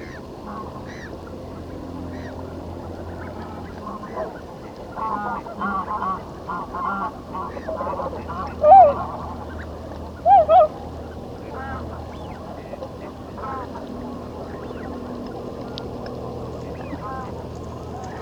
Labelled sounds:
Tundra Swan (Cygnus columbianus)